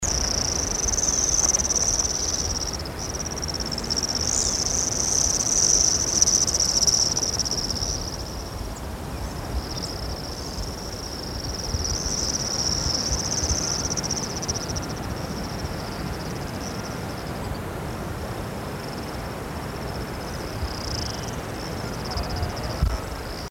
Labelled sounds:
White-tipped Swift (Aeronautes montivagus)
- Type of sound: call
- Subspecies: montivagus
- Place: Imbabura: 13 km N Salinas, Ecuador
- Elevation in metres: 1540
- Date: 2012-02-26
- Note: Flock. Arid valley